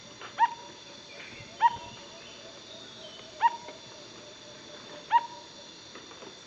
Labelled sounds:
Coppersmith Barbet (Psilopogon haemacephalus)
- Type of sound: call
- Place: PICOP, Bislig, Mindanao, Philippines
- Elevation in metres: 160
- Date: 2016-05-29 06:00